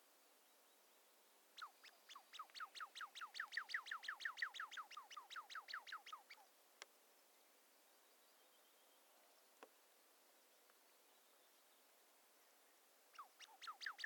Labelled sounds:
Common Shelduck (Tadorna tadorna)
- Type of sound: call